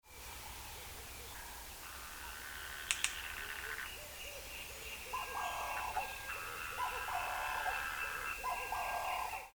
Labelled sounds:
Retz's Helmetshrike (Prionops retzii)
- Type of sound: call
- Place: North Swaka Forest Reserve, Mkushi, Central Province, Zambia
- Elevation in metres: 1200
- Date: 2023-06-18 08:00